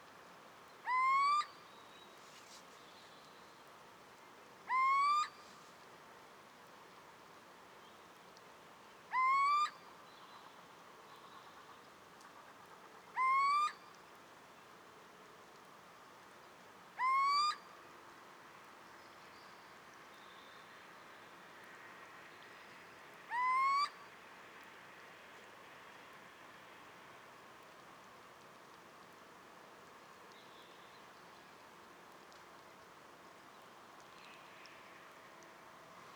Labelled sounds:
Little Owl (Athene noctua)
- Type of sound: song
- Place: Villepreux, Yvelines, Île-de-France, France
- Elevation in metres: 80
- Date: 2020-03-17 05:30